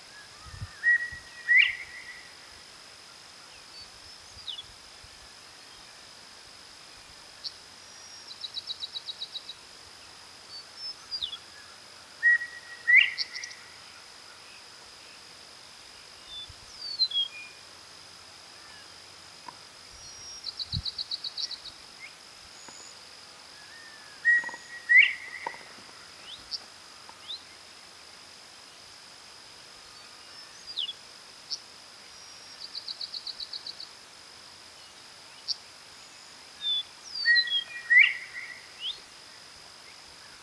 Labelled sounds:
Northern Bobwhite (Colinus virginianus)
- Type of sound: song